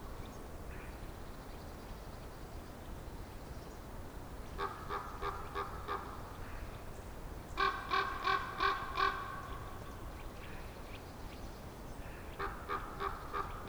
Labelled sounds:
Northern Raven (Corvus corax)
- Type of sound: call